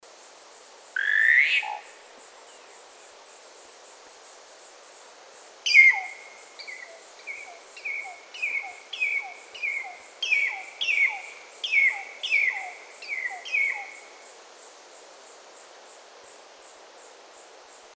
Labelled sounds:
Retz's Helmetshrike (Prionops retzii)
- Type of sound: song
- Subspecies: graculinus
- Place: Arabuko-Sokoke Forest, Kenya
- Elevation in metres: 60
- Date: 2018-12-04 11:53